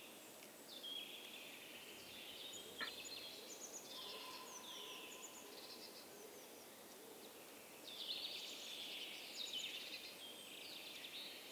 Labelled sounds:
Eurasian Treecreeper (Certhia familiaris)
- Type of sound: song